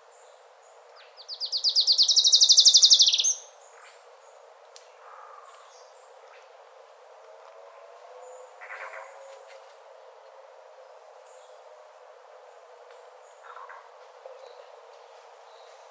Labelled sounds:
Adelaide's Warbler (Setophaga adelaidae)
- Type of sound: song